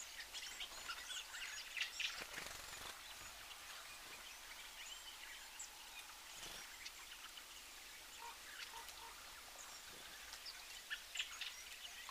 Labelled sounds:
Redwing (Turdus iliacus)